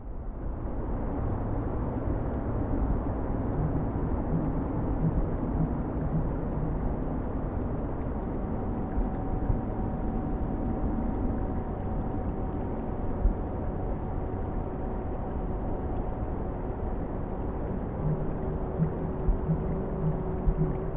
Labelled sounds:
Sooty Grouse (Dendragapus fuliginosus)
- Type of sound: song
- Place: Silver Falls SP SW, Marion County, Oregon, United States
- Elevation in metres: 550
- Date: 2018-04-14 13:51